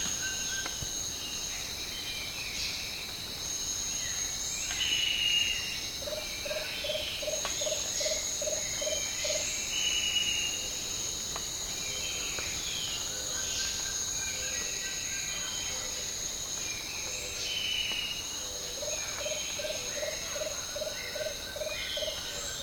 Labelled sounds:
Lemon-throated Barbet (Eubucco richardsoni)